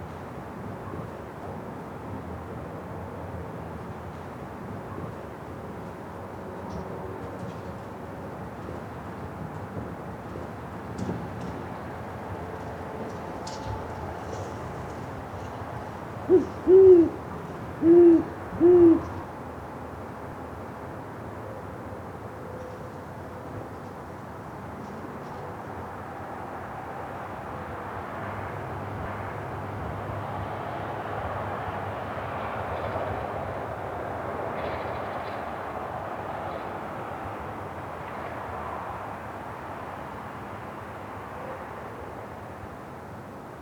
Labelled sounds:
Great Horned Owl (Bubo virginianus)
- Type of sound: song